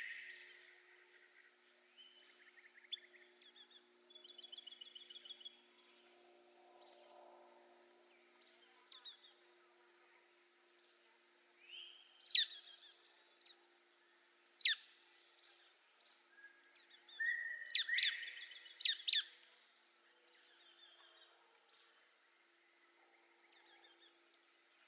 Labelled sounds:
Brown-headed Nuthatch (Sitta pusilla)
- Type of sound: call